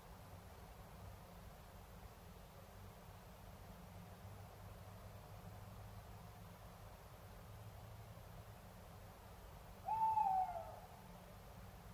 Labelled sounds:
Tawny Owl (Strix aluco)
- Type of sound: song